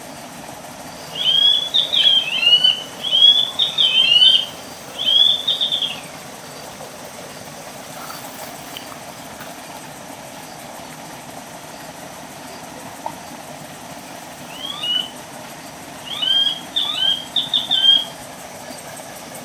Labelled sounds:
Blackish Rail (Pardirallus nigricans)
- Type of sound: duet, song
- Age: adult
- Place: Aparecida de Goiânia, Viveiro Madeira Real, Goiás, Brazil
- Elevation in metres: 750
- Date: 2022-03-05 10:15